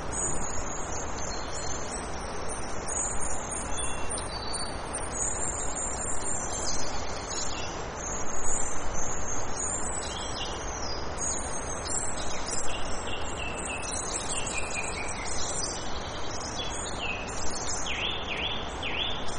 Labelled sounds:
Ochre-breasted Tanager (Chlorothraupis stolzmanni)